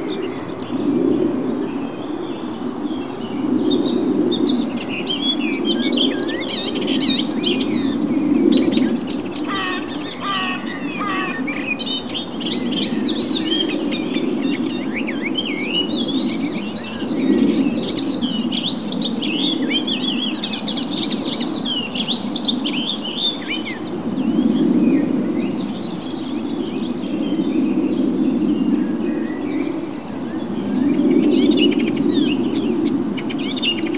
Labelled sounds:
Icterine Warbler (Hippolais icterina)
- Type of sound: song